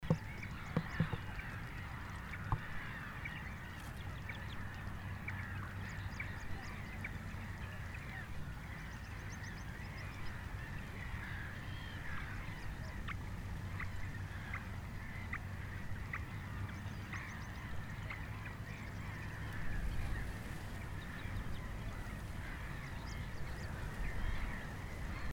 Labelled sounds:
Silvery Grebe (Podiceps occipitalis)
- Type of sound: call
- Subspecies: occipitalis
- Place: Lagunas Sanitarias de General Pico, Maraco, La Pampa, Argentina
- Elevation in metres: 120
- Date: 2011-11-09 16:55